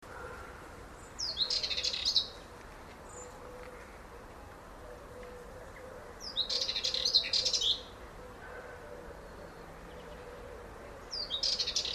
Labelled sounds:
Sardinian Warbler (Curruca melanocephala)
- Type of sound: song
- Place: Jardí Botànic de la Universitat de València, Comunidad Valenciana, Spain
- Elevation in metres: 20
- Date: 2019-06-23 18:28